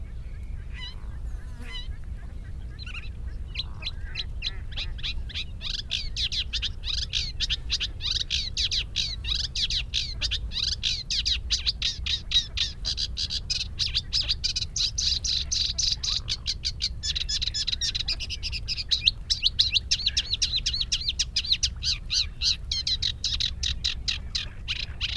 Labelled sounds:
Eurasian Reed Warbler (Acrocephalus scirpaceus)
- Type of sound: song
- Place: Jakubovské rybníky, Slovakia
- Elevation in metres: 146
- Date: 2012-06-19 7:20